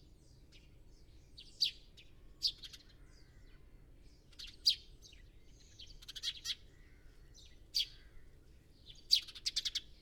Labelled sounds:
Eurasian Tree Sparrow (Passer montanus)
- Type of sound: call